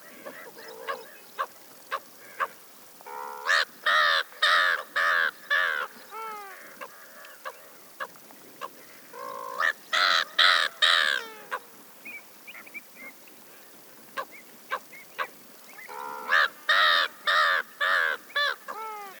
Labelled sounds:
Slender-billed Gull (Chroicocephalus genei)
- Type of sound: call
- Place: Wadi El-Rayan, Egypt
- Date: 2012-05-04